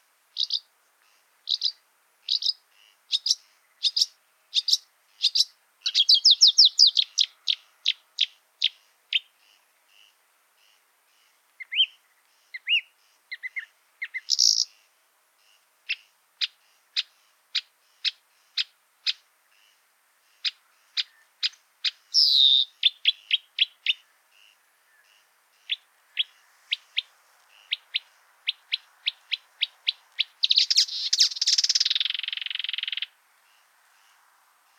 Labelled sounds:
Marsh Warbler (Acrocephalus palustris)